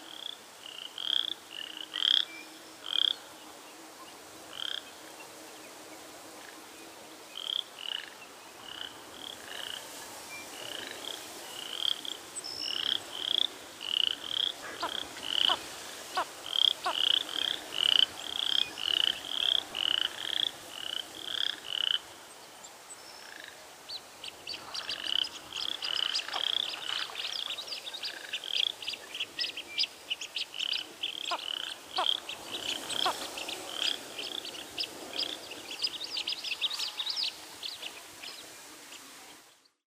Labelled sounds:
Blue-winged Teal (Spatula discors)